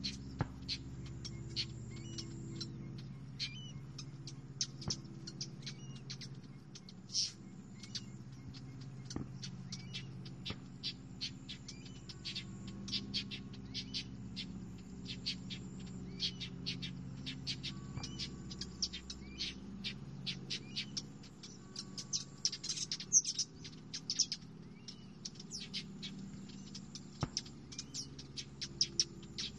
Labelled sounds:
Black-headed Weaver (Ploceus melanocephalus)